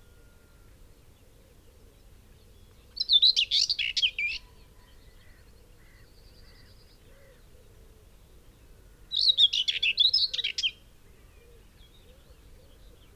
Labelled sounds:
Common Whitethroat (Curruca communis)
- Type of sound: song